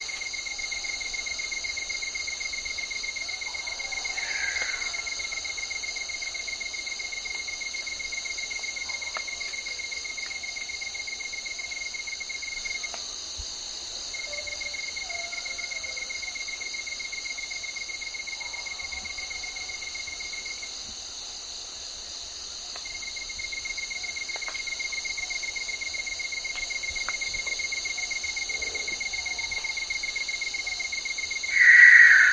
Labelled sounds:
Sulawesi Masked Owl (Tyto rosenbergii)
- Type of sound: call
- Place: Lore Lindu National Park, Sulawesi, Indonesia
- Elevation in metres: 1900
- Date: 2013-09-29 03:30
- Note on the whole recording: Part two of a twenty two minute recording. The first call starts at 0:04 but the best on is when the bird circled close at 0:31 before moving away over the corn field again. Same bird as XC152130